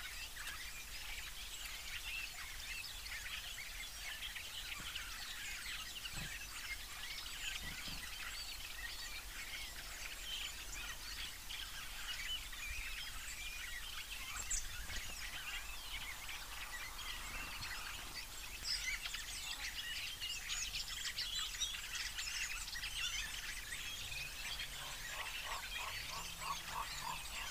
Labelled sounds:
Redwing (Turdus iliacus)